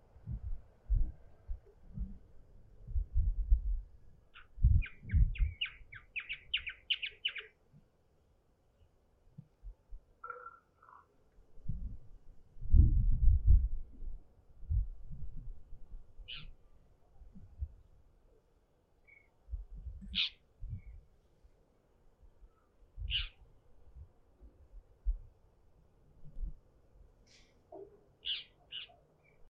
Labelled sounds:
Patagonian Mockingbird (Mimus patagonicus)